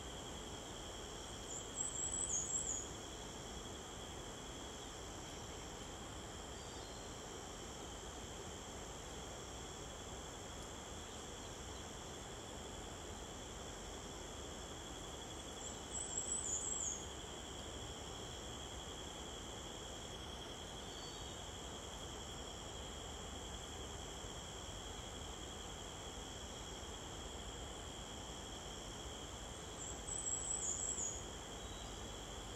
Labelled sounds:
Chestnut-crowned Warbler (Phylloscopus castaniceps)
- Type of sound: song
- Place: Jiangjiazhai, Baoshan, Yunnan, China
- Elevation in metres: 1800
- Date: 2022-05-18 18:46